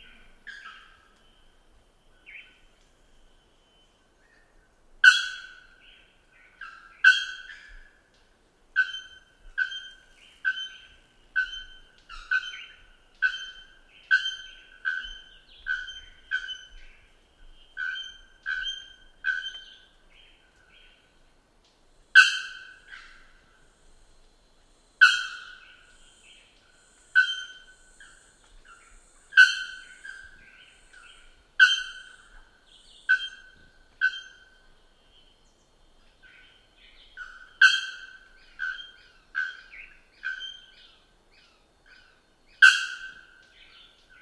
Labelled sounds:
Bare-throated Bellbird (Procnias nudicollis)
- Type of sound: song